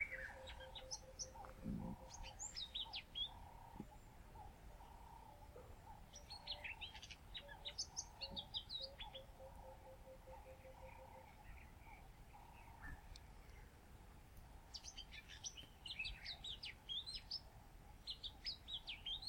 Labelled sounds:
Ashy Flycatcher (Muscicapa caerulescens)
- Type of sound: song
- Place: Manyoni, Singida, Tanzania
- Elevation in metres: 1300
- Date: 2014-07-05 07:20
- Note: Probably ome kind of sub-song (?)